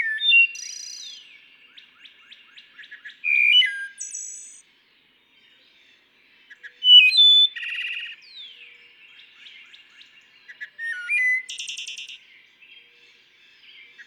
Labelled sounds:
Wood Thrush (Hylocichla mustelina)
- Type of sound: dawn song